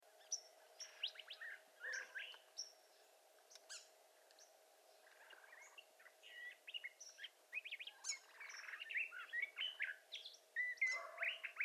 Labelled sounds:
Curve-billed Thrasher (Toxostoma curvirostre)
- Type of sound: dawn calling, dawn song
- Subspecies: celsum
- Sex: male, uncertain
- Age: adult, uncertain
- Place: Portal, Arizona, United States
- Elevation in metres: 1400
- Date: 2020-11-10 06:21
- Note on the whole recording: primarily for dawn singing, the featured bird singing before calling (unusual), brief song from others off to the side; calling by other birds, often off primary bird also giving some soft churring calls between songs, also raspier ones after 2:19; calls after 2:33 and 3:49 coming across as soft moans; dawn on freezing morning, calm